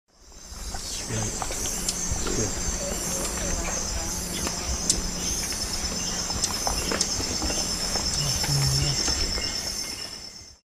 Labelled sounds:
Blue-tailed Emerald (Chlorostilbon mellisugus)
- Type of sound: call, feeding calls
- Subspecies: phoeopygus
- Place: Sucumbíos: 'Sacha Lodge', n bank Río Napo, Ecuador
- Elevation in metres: 220